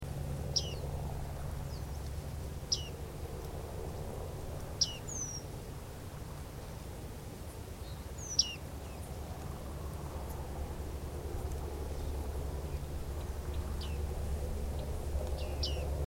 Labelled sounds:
Bearded Reedling (Panurus biarmicus)
- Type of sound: call
- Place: Rhine delta, Vorarlberg, Austria
- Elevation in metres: 395
- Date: 2011-10-02 10:00